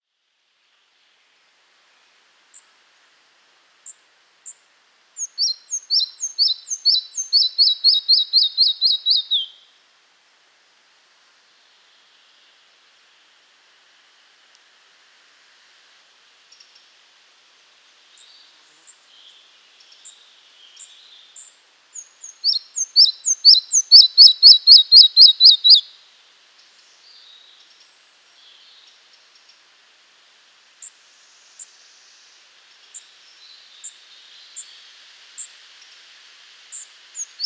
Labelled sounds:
Red-breasted Flycatcher (Ficedula parva)
- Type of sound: call, song
- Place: Valmaotsa, Tartu, Tartu maakond, Estonia
- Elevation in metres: 50
- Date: 2021-06-16 10:00